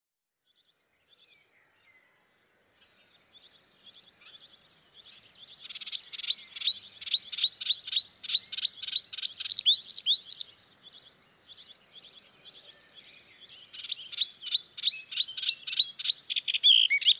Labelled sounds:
Melodious Warbler (Hippolais polyglotta)
- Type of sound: song
- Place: Saint-Ferréol-d'Auroure, Haute-Loire, Auvergne, France
- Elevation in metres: 600
- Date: 2006-05-27 10:00